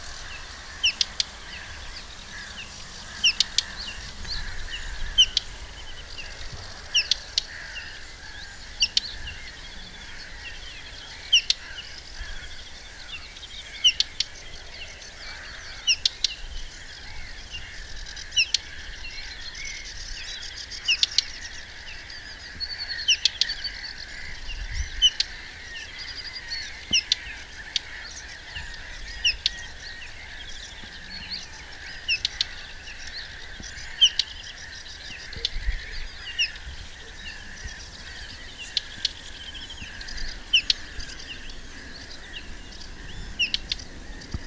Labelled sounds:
Whinchat (Saxicola rubetra)
- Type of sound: alarm call
- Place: Siikalahti, Finland
- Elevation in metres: 70
- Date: 2014-07-01 10:30